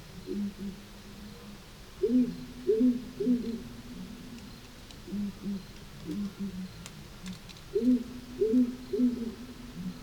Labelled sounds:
Southern Ground Hornbill (Bucorvus leadbeateri)
- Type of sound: song